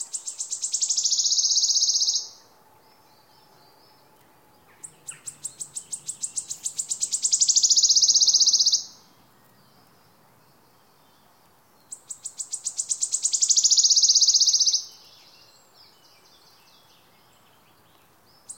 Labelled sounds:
Wood Warbler (Phylloscopus sibilatrix)
- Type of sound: song